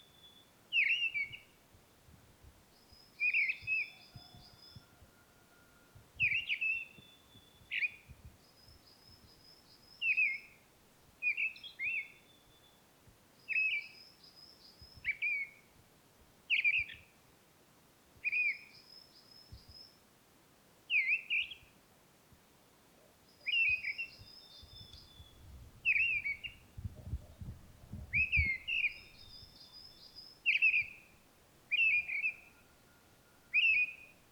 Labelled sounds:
Mistle Thrush (Turdus viscivorus)
- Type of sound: song